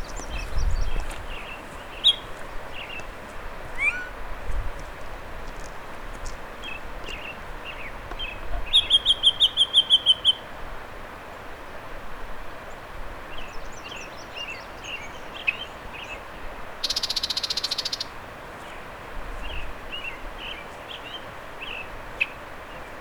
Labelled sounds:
Yellow-breasted Chat (Icteria virens)
- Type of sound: song